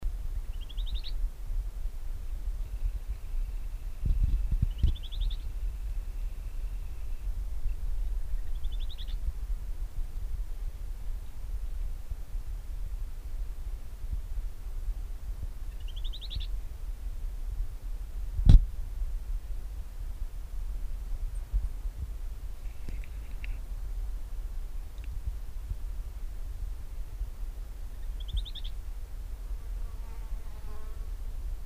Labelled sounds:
White-chinned Thistletail (Asthenes fuliginosa)
- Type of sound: song
- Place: Filo Pamplona, Serrania de los Yariguies, Galan, Santander, 06º38’N, Colombia
- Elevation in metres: 3200
- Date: 2008-06-23 12:00
- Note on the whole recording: Paramo